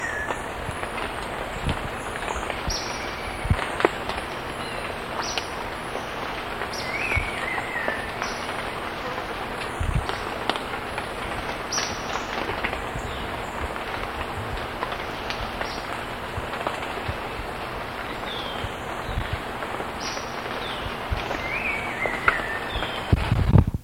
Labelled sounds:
Ornate Flycatcher (Myiotriccus ornatus)
- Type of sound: song
- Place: Sumaco, trail to Camp 1, Provincia de Napo, Ecuador
- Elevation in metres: 1600
- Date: 2004-04-10 04:00